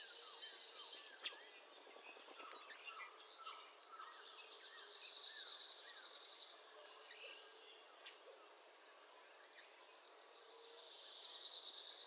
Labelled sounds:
Brown Creeper (Certhia americana)